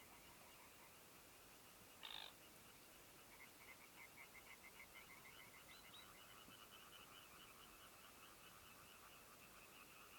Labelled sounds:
Baillon's Crake (Zapornia pusilla)
- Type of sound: call